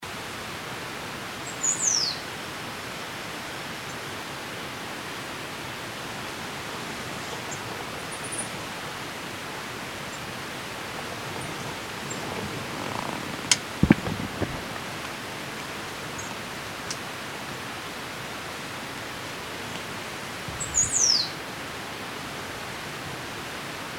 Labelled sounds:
Yellow-throated Tanager (Iridosornis analis)
- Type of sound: call, song
- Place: Zamora-Chinchipe: Filo de Chumbiriatza, tepui 4.5 km SW Las Orchideas, above "Cabañas Yankuam", Nangaritza Valley, Ecuador
- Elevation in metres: 1550
- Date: 2007-04-08 08:35